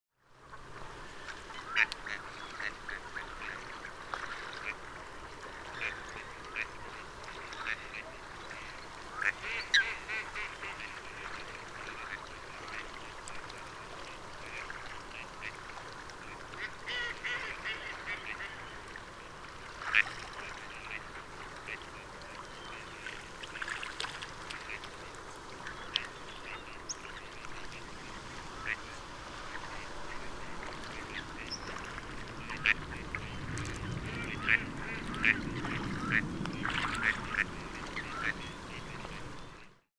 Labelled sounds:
Gadwall (Mareca strepera)
- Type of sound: call
- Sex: female, male
- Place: Réserve Naturelle Du Haut Geer (near Geer), Liège, Wallonie, Belgium
- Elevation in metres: 130
- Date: 2021-01-22 15:00